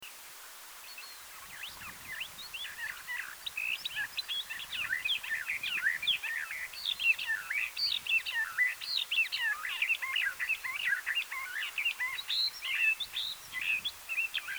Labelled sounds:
Bendire's Thrasher (Toxostoma bendirei)
- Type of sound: call
- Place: Mojave National Preserve--Cedar Canyon, San Bernardino County, California, United States
- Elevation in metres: 1600
- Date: 2015-05-12 05:30